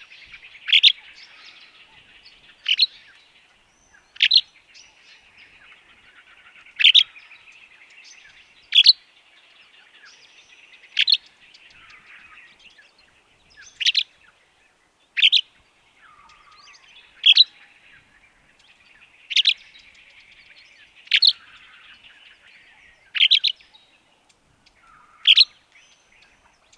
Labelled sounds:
Brown-tailed Rock Chat (Oenanthe scotocerca)
- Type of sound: song